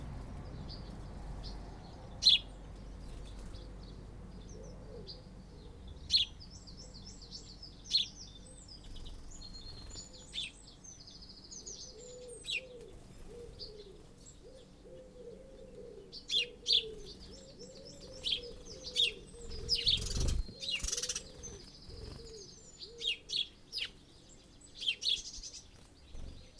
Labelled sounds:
House Sparrow (Passer domesticus)
- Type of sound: call
- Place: Ryedale District (near Helperthorpe), North Yorkshire, England, United Kingdom
- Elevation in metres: 80
- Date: 2013-07-23 05:57
- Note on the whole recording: House sparrow call ... not filtered ... parabolic